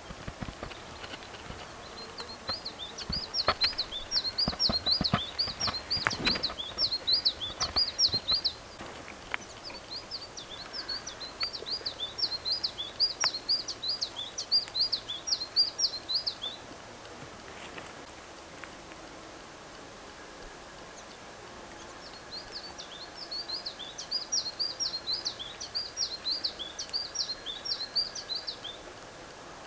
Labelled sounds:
Common Chiffchaff (Phylloscopus collybita)
- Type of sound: song